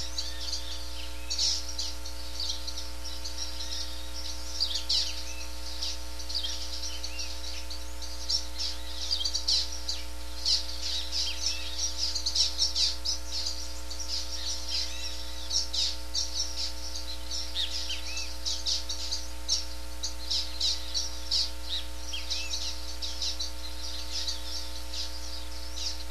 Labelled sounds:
Common Waxbill (Estrilda astrild)